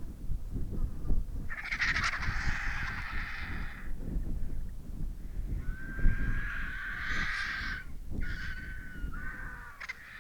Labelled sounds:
Griffon Vulture (Gyps fulvus)
- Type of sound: call